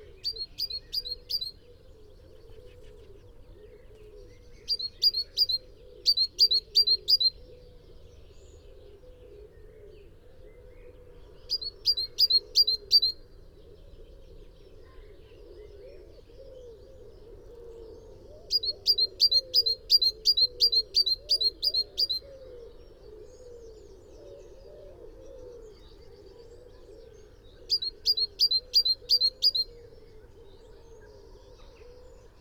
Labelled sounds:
Great Tit (Parus major)